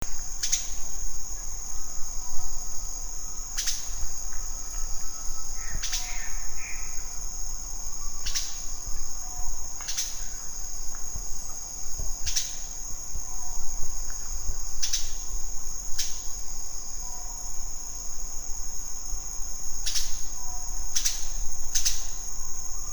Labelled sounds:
Rufous-rumped Foliage-gleaner (Philydor erythrocercum)
- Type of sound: call
- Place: Ramal Seringal Cachoeira, Xapuri, Acre, Brazil
- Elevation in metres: 260
- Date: 2013-06-24 09:00